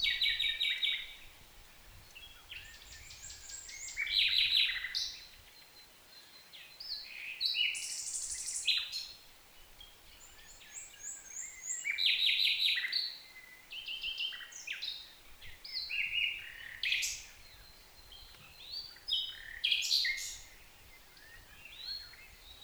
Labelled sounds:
Common Nightingale (Luscinia megarhynchos)
- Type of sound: song